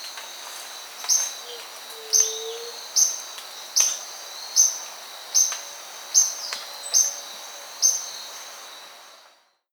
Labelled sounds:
Spotted Tody-Flycatcher (Todirostrum maculatum)
- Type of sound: call
- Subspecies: signatum
- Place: Sani Lodge, Sucumbíos, Ecuador
- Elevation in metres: 240
- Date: 2019-06-01 07:30